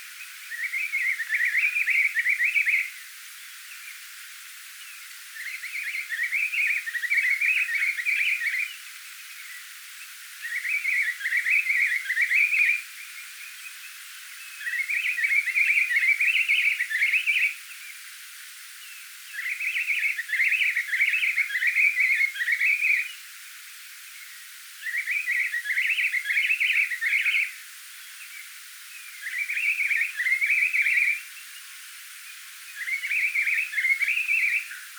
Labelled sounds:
East Coast Akalat (Sheppardia gunningi)